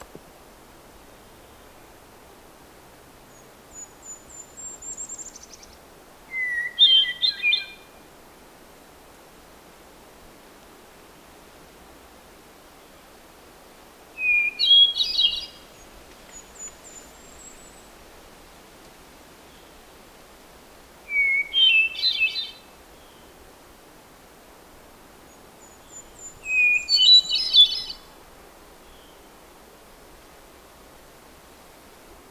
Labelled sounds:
Hermit Thrush (Catharus guttatus)
- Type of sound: song